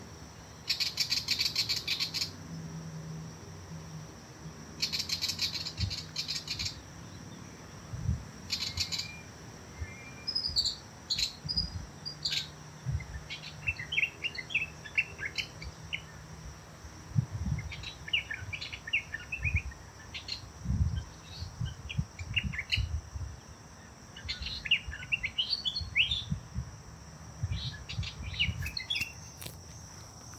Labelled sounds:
Willie Wagtail (Rhipidura leucophrys)
- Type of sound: song
- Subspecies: leucophrys
- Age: adult
- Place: Banyo, Brisbane City, Queensland, Australia
- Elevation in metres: 0
- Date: 2020-01-25 14:14